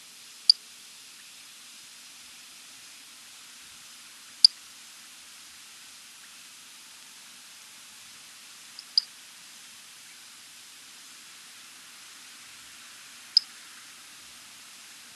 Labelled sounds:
Sickle-winged Nightjar (Eleothreptus anomalus)